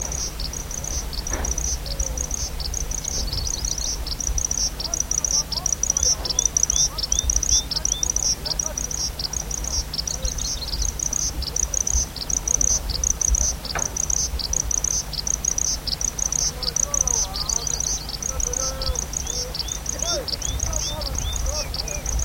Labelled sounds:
Spotted Bush Warbler (Locustella thoracica)
- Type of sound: song
- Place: above Wolong at the Balong Shan Pass, China
- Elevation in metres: 3500
- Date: 1999-06-08
- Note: Previously published on AVoCet as AV4871. Certainty: 100%. ID determined by: not specifically indicated [Ed.: clearly B. thoracicus]. GPS: xeno-canto